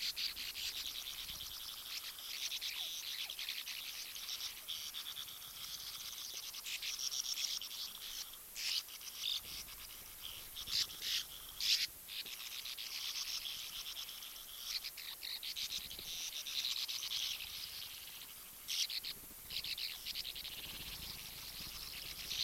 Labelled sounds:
Sand Martin (Riparia riparia)